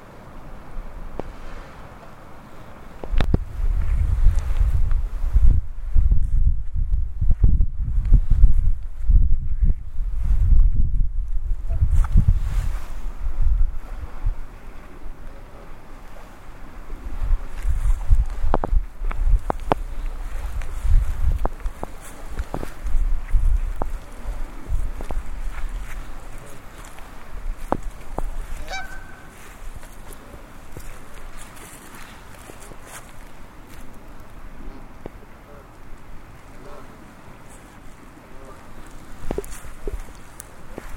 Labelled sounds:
Canada Goose (Branta canadensis)